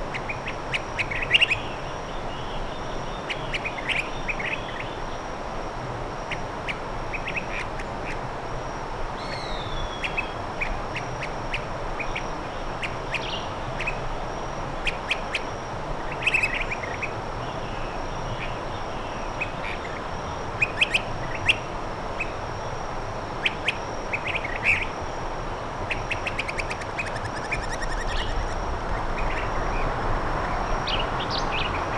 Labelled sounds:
Brown-crested Flycatcher (Myiarchus tyrannulus)